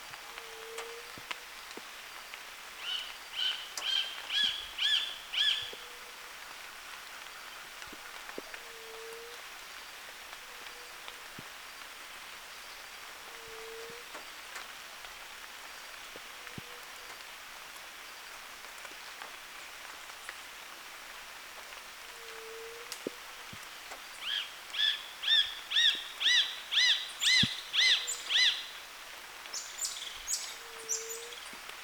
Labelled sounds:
Roadside Hawk (Rupornis magnirostris)
- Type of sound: call
- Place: El Oconal, Oxapampa, Pasco, Peru
- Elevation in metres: 1500
- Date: 2018-03-05 09:30